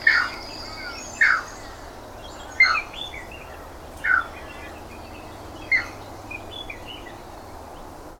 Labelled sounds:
Striated Heron (Butorides striata)
- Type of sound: alarm call, call
- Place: Kyeemagh, Rockdale City Council, New South Wales, Australia
- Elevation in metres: 0
- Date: 2016-10-26 15:30
- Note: Accidentally flushed from mangroves